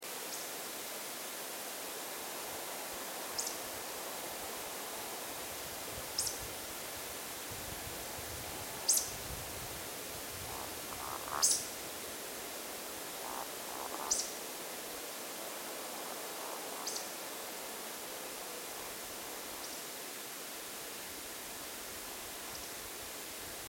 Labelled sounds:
Eurasian Woodcock (Scolopax rusticola)
- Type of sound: display flight
- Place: Dwingelderveld, Drenthe, Netherlands
- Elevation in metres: 5
- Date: 2009-03-23